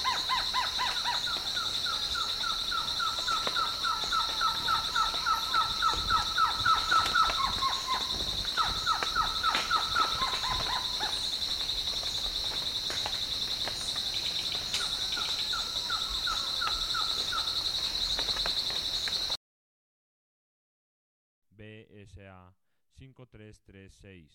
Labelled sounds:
Green-backed Trogon (Trogon viridis)